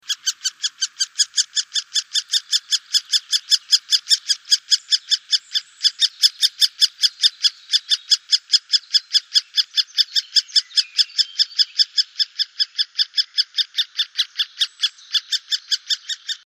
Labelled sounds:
Great Spotted Woodpecker (Dendrocopos major)
- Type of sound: begging call
- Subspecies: major
- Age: juvenile
- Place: Gmina Białowieża (near Białowieża), Hajnówka County, Podlaskie Voivodeship, Poland
- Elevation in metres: 150
- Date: 2016-05-30 11:00
- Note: From the hollow, relative distance 5m